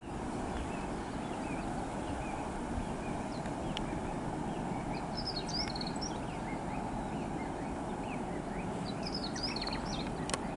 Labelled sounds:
Chinese Bamboo Partridge (Bambusicola thoracicus)
- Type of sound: song
- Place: Sagamihara, Kanagawa Prefecture, Japan
- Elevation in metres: 50
- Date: 2018-05-05 17:03